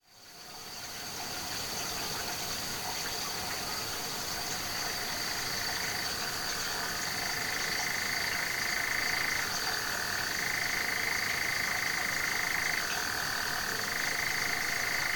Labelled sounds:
European Nightjar (Caprimulgus europaeus)
- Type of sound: song
- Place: Arrondissement d'Ajaccio (near Évisa), Corse-du-Sud, Corsica, France
- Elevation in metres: 850
- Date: 2022-05-19 01:30
- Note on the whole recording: Recorded with a SM micro, gain 18dB, from a window. At least 4 European Nightjars are foraging above the village church, lit from below